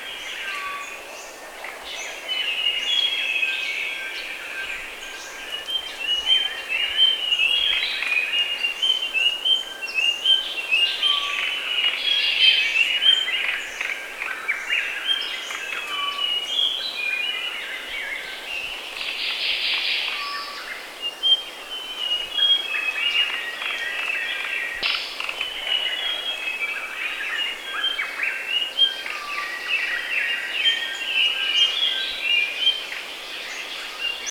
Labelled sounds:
White-starred Robin (Pogonocichla stellata)